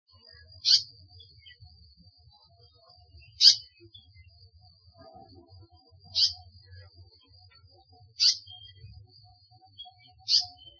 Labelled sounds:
Indian Paradise Flycatcher (Terpsiphone paradisi)
- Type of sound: call
- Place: Kurul, Alibag Taluka, Raigad District, Maharashtra, India
- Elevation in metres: 10
- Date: 2020-01-16 08:54
- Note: Saw the bird up in a tree. It was rufous in colour. Couldn't correctly identify whether a juvenile or a female